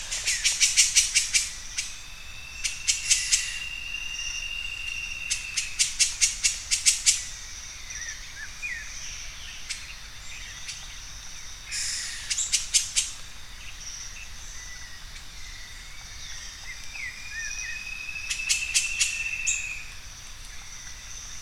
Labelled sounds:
Red-crowned Ant Tanager (Habia rubica)
- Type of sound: call
- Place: Boa Nova humid area, Bahia, Brazil
- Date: 2004-02-05 07:00
- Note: ID certainty 100%. (Archiv. tape 307 side B track 24 seq. B)